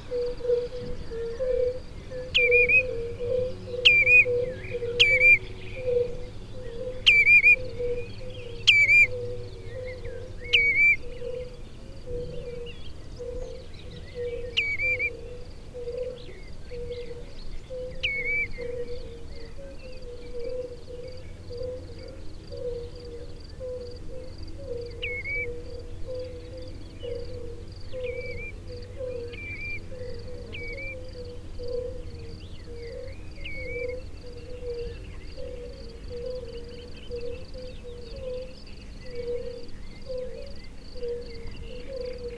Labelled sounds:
Common Redshank (Tringa totanus)
- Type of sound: call allarm